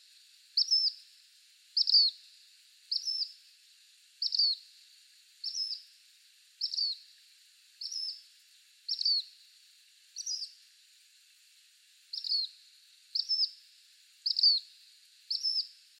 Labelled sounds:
Black Phoebe (Sayornis nigricans)
- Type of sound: dawn song